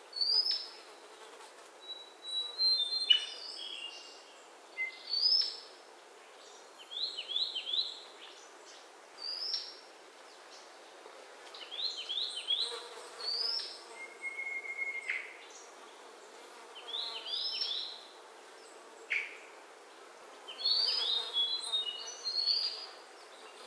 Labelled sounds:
Lady Amherst's Pheasant (Chrysolophus amherstiae)